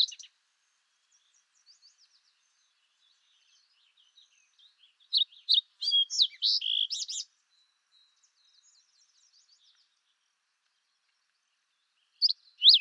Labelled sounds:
Slate-colored Fox Sparrow (Passerella schistacea)
- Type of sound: song